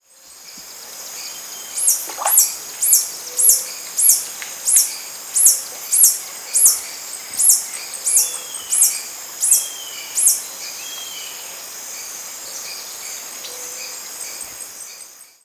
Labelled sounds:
Plain-bellied Emerald (Chrysuronia leucogaster)
- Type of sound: song
- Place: Route de Guatemala (Kourou), French Guiana
- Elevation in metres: 10
- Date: 2020-07-31 17:30